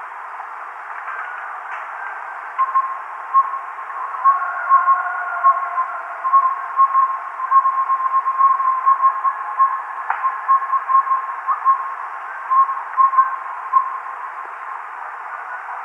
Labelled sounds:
Collared Owlet (Taenioptynx brodiei)
- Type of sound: song